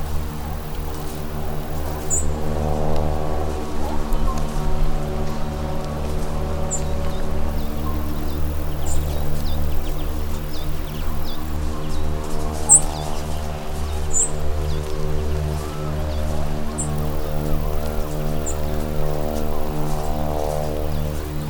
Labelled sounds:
White-crowned Sparrow (Zonotrichia leucophrys)
- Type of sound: flight call